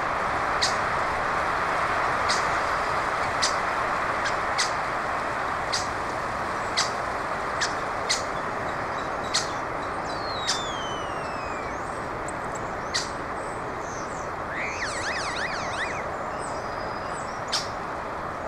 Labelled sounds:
Common Starling (Sturnus vulgaris)
- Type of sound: song